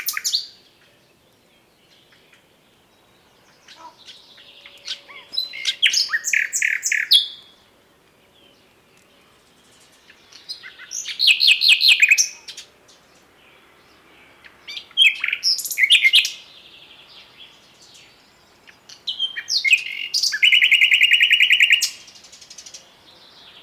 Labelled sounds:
Common Nightingale (Luscinia megarhynchos)
- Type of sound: song